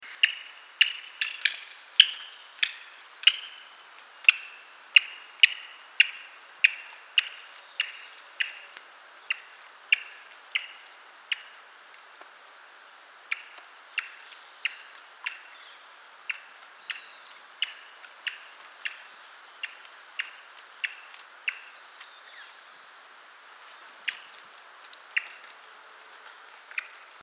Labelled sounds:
Black-backed Woodpecker (Picoides arcticus)
- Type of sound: call
- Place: Mammoth Lakes, Mono County, California, United States
- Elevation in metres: 2300
- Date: 2015-05-20 10:05